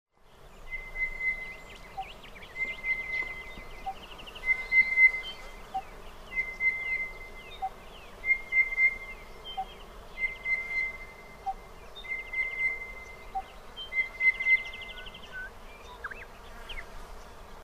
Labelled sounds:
Crested Bellbird (Oreoica gutturalis)
- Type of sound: song
- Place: Old Calder Highway, Hattah, Victoria, Australia
- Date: 2023-10-19 09:00